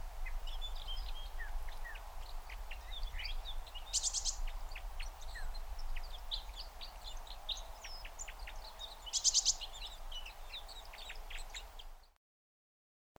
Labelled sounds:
Red Crossbill (Loxia curvirostra)